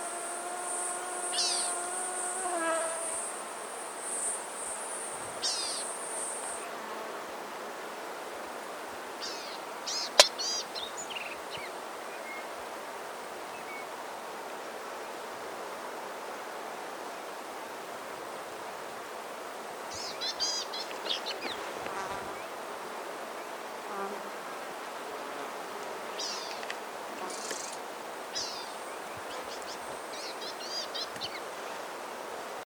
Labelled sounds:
Blue-grey Gnatcatcher (Polioptila caerulea)